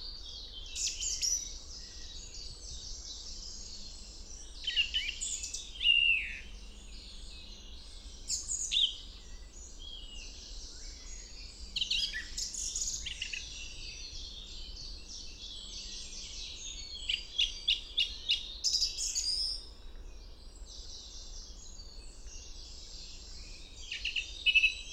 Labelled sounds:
Song Thrush (Turdus philomelos)